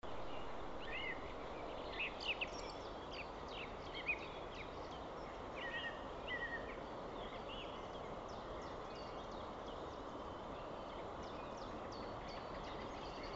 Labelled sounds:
Song Thrush (Turdus philomelos)
- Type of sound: song
- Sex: male
- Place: Cheboksary, gorod Cheboksary, Chuvashia, Russian Federation
- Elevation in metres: 180
- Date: 2013-04-17 09:30
- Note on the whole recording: Probably a young male